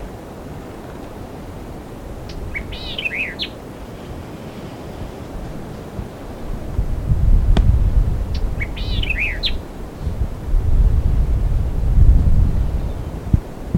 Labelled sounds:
White-eyed Vireo (Vireo griseus)
- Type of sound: song